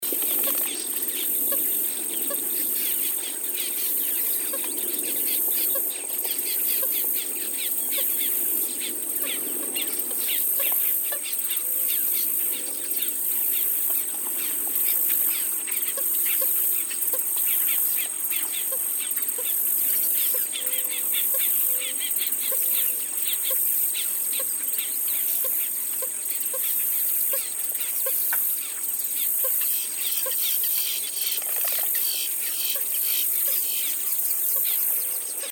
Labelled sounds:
Purple Gallinule (Porphyrio martinica)
- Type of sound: call
- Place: Lacassine NWR, Cameron Parish, LA, United States
- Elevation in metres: 10
- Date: 2012-08-05 10:30